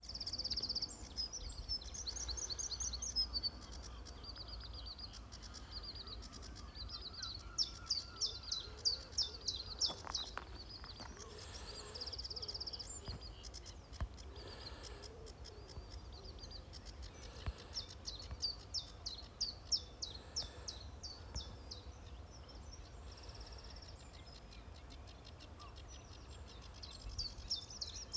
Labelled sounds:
Sedge Warbler (Acrocephalus schoenobaenus)
- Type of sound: song
- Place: Brue Estuary (near Burnham-on-Sea), Somerset, England, United Kingdom
- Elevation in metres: 10
- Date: 2023-04-29 06:20